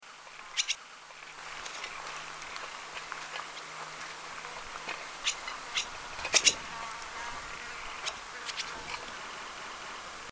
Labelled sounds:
Welcome Swallow (Hirundo neoxena)
- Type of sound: call
- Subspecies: neoxena
- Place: Melaleuca, Southwest NP Tas, Australia
- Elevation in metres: 0
- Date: 2015-10-31 10:53